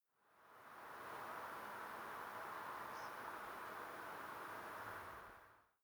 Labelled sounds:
European Pied Flycatcher (Ficedula hypoleuca)
- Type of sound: nocturnal flight call
- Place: Poznań, Poznań, wielkopolskie, Poland
- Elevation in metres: 90
- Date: 2019-09-07 03:55
- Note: High Pass Filter (12dB/1000Hz)